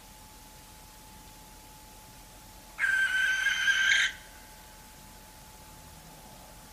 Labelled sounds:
Western Barn Owl (Tyto alba)
- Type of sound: call
- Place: Brandivy, Morbihan, Bretagne, France
- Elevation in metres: 80
- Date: 2020-08-23 05:30